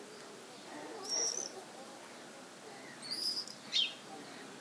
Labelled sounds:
Common Swift (Apus apus)
- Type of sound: song
- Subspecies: apus
- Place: Knott End-on-Sea, Fylde, Lancashire, England, United Kingdom
- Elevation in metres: 0
- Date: 2016-05-07 08:44